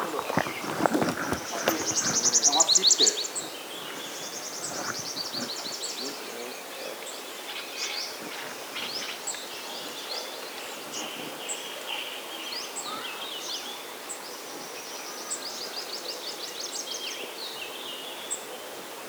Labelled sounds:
Purple Sunbird (Cinnyris asiaticus)
- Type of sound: song
- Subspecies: intermedius
- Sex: male
- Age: adult
- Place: Khuang Pao, Chom Thong District, Chiang Mai, Thailand
- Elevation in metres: 300
- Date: 2024-02-27 16:00